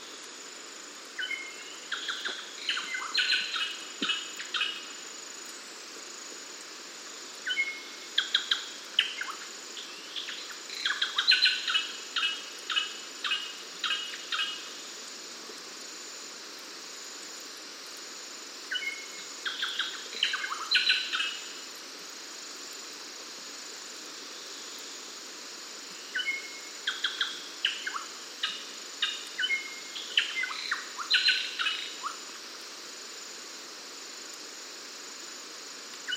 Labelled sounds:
Hair-crested Drongo (Dicrurus hottentottus)
- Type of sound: song
- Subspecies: guillemardi
- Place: Obi, South Halmahera Regency, North Maluku, Indonesia
- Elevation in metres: 40
- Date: 2017-07-16 14:00